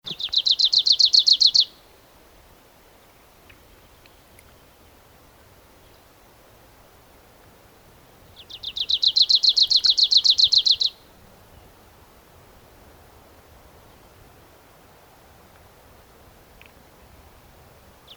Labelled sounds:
Grace's Warbler (Setophaga graciae)
- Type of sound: song
- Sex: male
- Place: Dayton, Lyon County, Nevada, United States
- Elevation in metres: 1800
- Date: 2019-05-28 10:30
- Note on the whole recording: About 10ft away after I called it in with a previous recording, in quite tall pinyon forest. This bird was a good couple hundred miles north of its normal breeding range but in appropriate habitat so who knows?